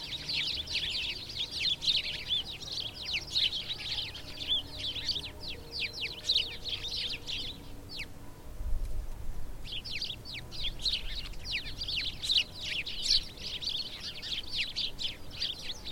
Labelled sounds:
House Sparrow (Passer domesticus)